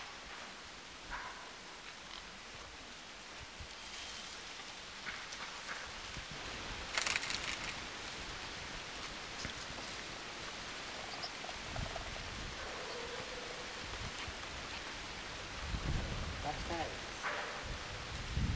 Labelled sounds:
Sulphur-breasted Parakeet (Aratinga maculata)
- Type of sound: alarm call